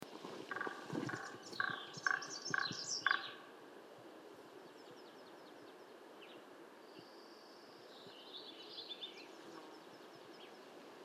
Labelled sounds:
Williamson's Sapsucker (Sphyrapicus thyroideus)
- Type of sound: call, drumming
- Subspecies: nataliae
- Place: Agua Chiquita area, Sacramento Mountains, Otero County, New Mexico, United States
- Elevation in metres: 2900
- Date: 2020-06-19 08:51